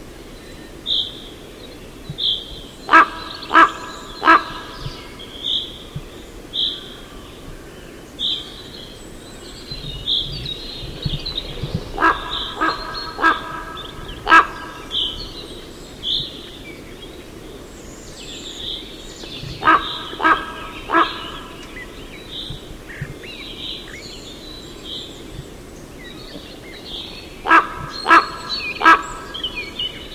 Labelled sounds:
Northern Raven (Corvus corax)
- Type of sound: call